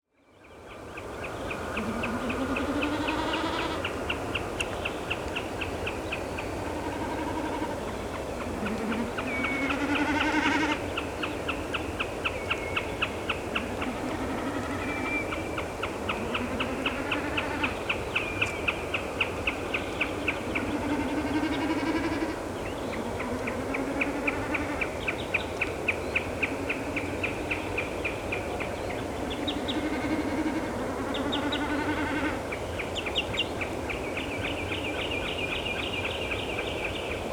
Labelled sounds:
Common Snipe (Gallinago gallinago)
- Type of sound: drumming, song
- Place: Storsjödeltat, Ljungdalen Jämtland, Sweden
- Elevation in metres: 550
- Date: 2022-06-02 19:00